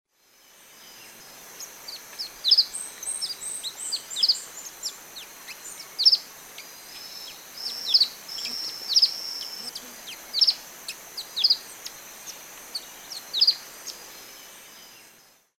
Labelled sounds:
White-thighed Swallow (Atticora tibialis)
- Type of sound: song
- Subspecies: minima
- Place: Esmeraldas: Playa de Oro, foothill zone ca. 7 km E of village, Río Santiago, Ecuador
- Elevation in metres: 450
- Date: 1997-06-22
- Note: Moore et al. 2013: Bird Sounds of Ecuador DVD Perched. Edited